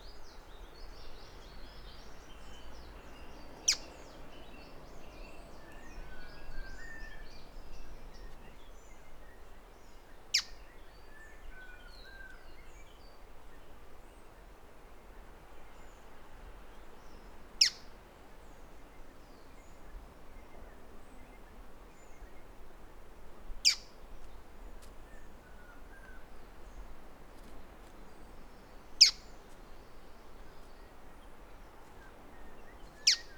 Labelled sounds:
Ash-colored Tapaculo (Myornis senilis)
- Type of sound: call